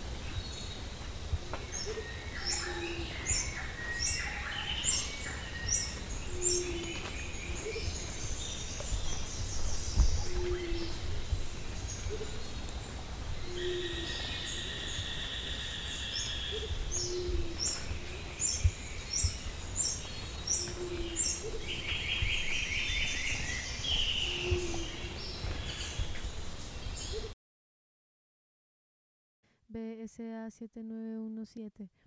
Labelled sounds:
Streak-necked Flycatcher (Mionectes striaticollis)